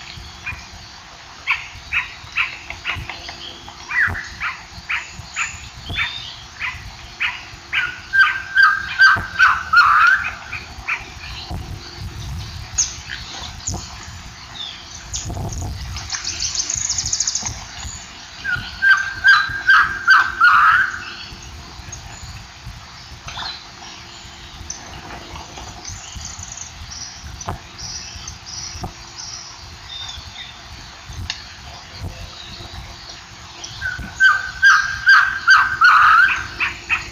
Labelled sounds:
Watkins's Antpitta (Grallaria watkinsi)
- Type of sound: song